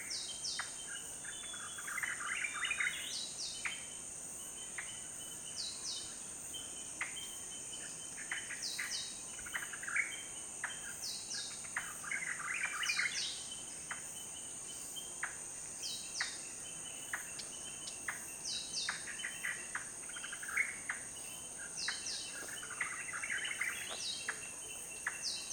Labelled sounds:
Western Nicator (Nicator chloris)
- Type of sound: masl approx call